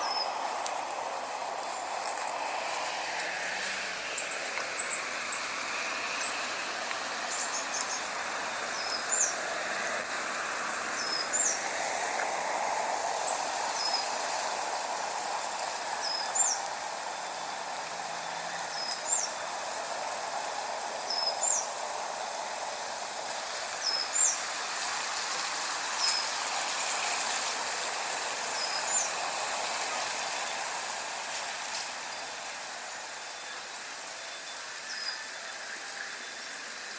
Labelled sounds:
Coal Tit (Periparus ater)
- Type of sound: call
- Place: Jardim da Avenida Central, Braga, Portugal
- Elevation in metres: 190
- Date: 2021-10-28 18:10
- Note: urban environment